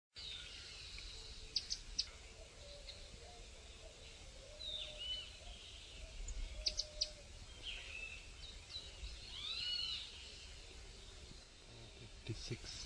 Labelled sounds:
White-crested Tyrannulet (Serpophaga subcristata)
- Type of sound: call
- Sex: female, male
- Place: Estancia La Candelaria, Lobos, Buenos Aires, Argentina
- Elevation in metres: 40
- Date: 1978-08-12 14:30
- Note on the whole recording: Calls of an individual foraging among low shrubs. All individuals I saw at La Candelaria had yellowish bellies